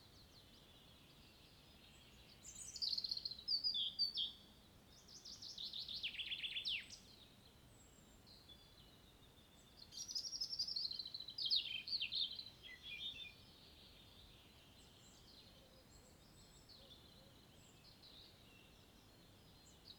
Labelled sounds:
European Robin (Erithacus rubecula)
- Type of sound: song